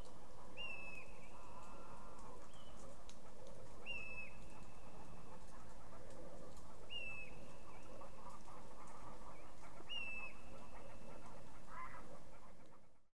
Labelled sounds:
Grey Plover (Pluvialis squatarola)